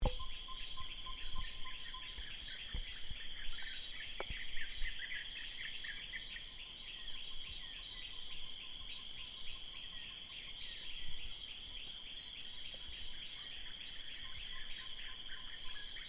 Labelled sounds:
Yellow-rumped Tinkerbird (Pogoniulus bilineatus)
- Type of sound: song
- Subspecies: poensis
- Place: Gran Caldera de Luba (Acampamento Norte y Senderos), Equatorial Guinea
- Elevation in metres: 1100
- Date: 2016-01-26 15:30
- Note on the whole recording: Calling consistently in the background. eBird checklist